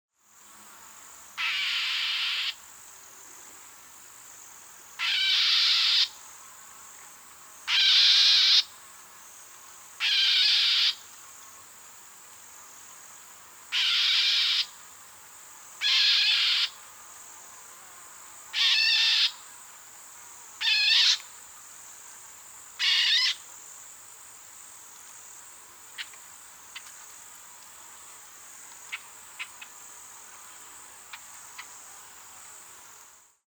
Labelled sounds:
House Wren (Troglodytes aedon)
- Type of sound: call
- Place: Tosohatchee Wildlife Management Area, Orange County, Florida, United States
- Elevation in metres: 10
- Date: 2014-03-04 10:38
- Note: in brush of small canal